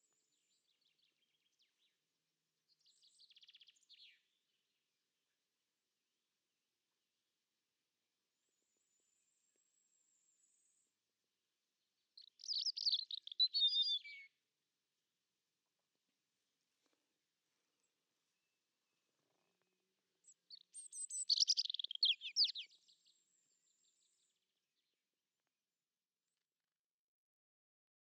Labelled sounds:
European Robin (Erithacus rubecula)
- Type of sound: song